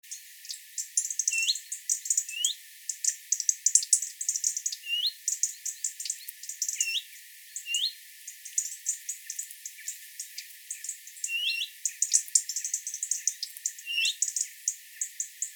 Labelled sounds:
Common Redstart (Phoenicurus phoenicurus)
- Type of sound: alarm call, call
- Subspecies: phoenicurus
- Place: Cheboksary, gorod Cheboksary, Chuvashskaya Respublika, Russian Federation
- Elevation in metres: 70
- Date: 2014-09-21 09:30